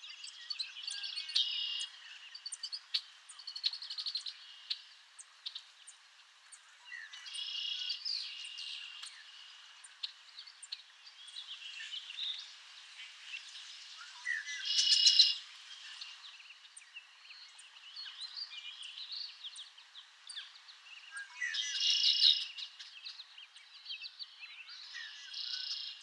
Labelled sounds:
Red-winged Blackbird (Agelaius phoeniceus)